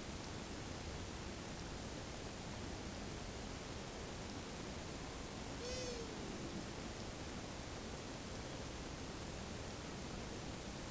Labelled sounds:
Long-eared Owl (Asio otus)
- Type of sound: song